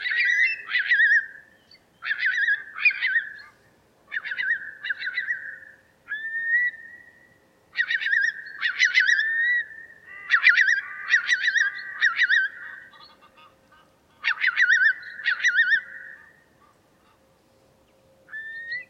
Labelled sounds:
Eurasian Curlew (Numenius arquata)
- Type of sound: call
- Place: Bornem, Antwerpen, Vlaanderen, Belgium
- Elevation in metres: 0
- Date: 2017-10-31 08:30